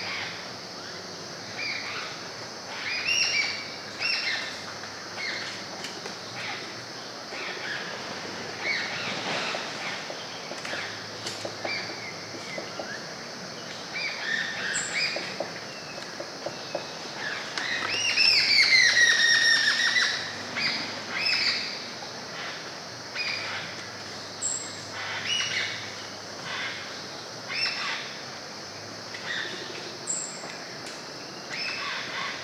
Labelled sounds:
Jungle Babbler (Argya striata)
- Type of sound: call